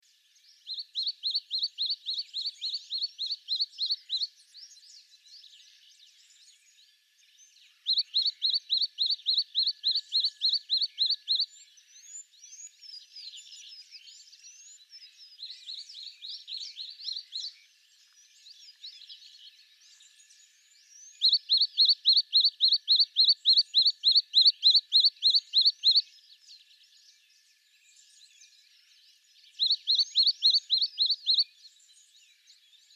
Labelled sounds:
Masked Gnatcatcher (Polioptila dumicola)
- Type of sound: song
- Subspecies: saturata
- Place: Reserva Paraba Frente Roja (Armonia), Departamento de Cochabamba, Bolivia
- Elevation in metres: 1500
- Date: 2021-11-20 05:31